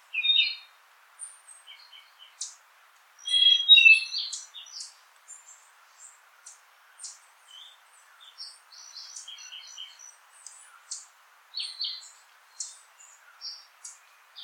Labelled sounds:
Speckled Nightingale-Thrush (Catharus maculatus)
- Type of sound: song